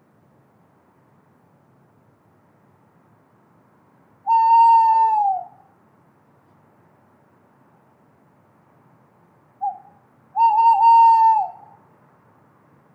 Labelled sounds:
Tawny Owl (Strix aluco)